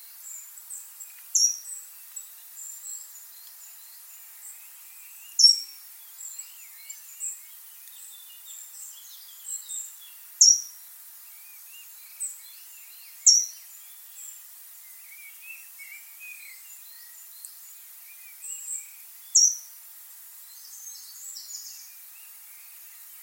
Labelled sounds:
Short-toed Treecreeper (Certhia brachydactyla)
- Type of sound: call
- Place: Sete Fontes, São Victor (near Braga) Braga, Portugal
- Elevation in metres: 220
- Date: 2022-05-31 12:15